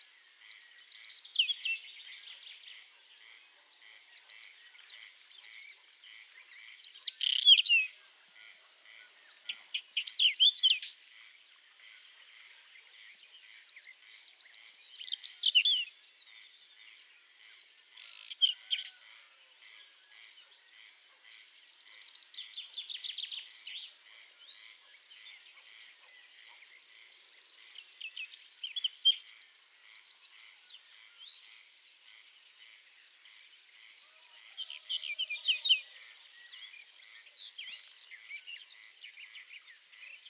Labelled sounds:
Whinchat (Saxicola rubetra)
- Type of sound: song